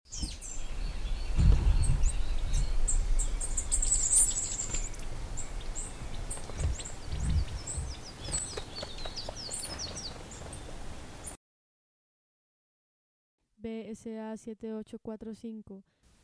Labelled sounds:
Masked Flowerpiercer (Diglossa cyanea)
- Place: La Cristalina, Colombia
- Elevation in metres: 3100
- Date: 2002-02-23